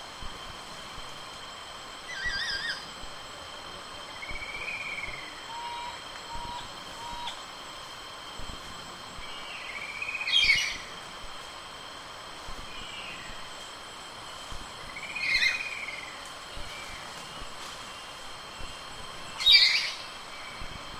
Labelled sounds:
Black-capped Lory (Lorius lory)
- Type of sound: call